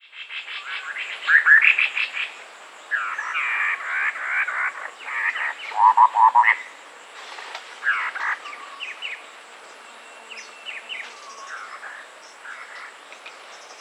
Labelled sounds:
White-browed Scimitar Babbler (Pomatorhinus schisticeps)
- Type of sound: call
- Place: Doi Lang West Slope, Doi Pha Hom Pok National Park, Fang, Chiang Mai, Thailand
- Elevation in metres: 1700
- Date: 2019-02-23 09:51
- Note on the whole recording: Most likely same birds as XC462814